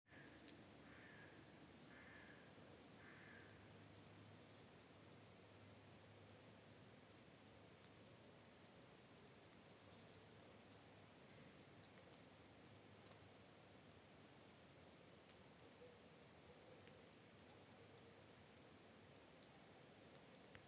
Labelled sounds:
Long-tailed Tit (Aegithalos caudatus)
- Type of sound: call, flight call
- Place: San Giovanni in Fiore, Provincia di Cosenza, Calabria, Italy
- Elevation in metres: 1100
- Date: 2023-02-13 14:24